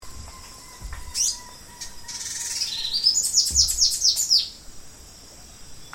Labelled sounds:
Olive-bellied Sunbird (Cinnyris chloropygius)
- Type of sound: song
- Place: Lobeke National Park, Petite savanna, Cameroon
- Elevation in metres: 420
- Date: 2019-03-14 09:00
- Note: Same male as XC492841